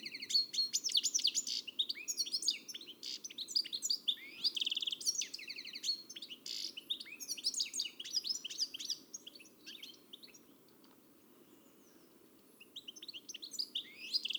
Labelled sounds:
European Goldfinch (Carduelis carduelis)
- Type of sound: song